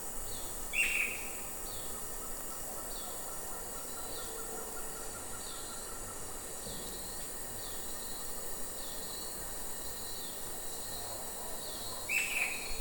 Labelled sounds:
Rufous Piha (Lipaugus unirufus)
- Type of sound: call
- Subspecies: unirufus
- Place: Bosque del Rio Tigre Lodge, Osa Peninsula, Costa Rica
- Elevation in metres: 80
- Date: 2020-03-06 10:30